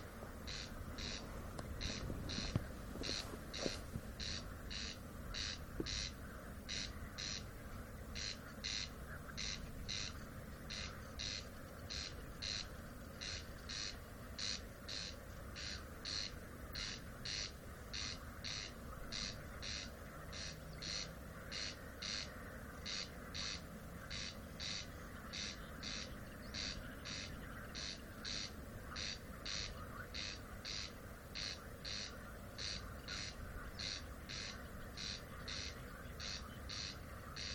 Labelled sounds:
Corn Crake (Crex crex)
- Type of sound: song